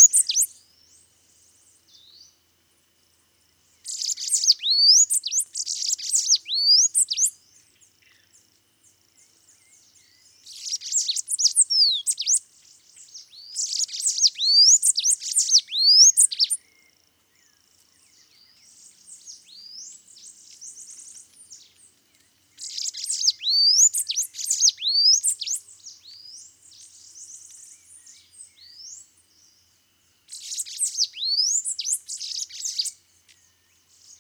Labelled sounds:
Bananaquit (Coereba flaveola)
- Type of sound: song